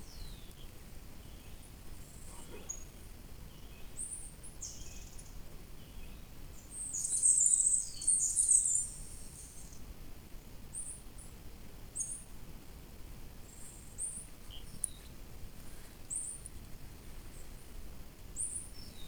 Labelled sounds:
Slaty Finch (Haplospiza rustica)